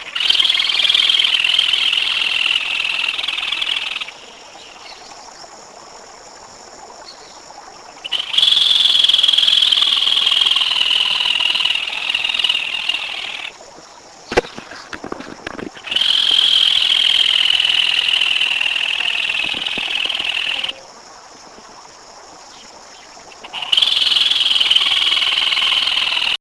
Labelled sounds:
Rufous-sided Crake (Laterallus melanophaius)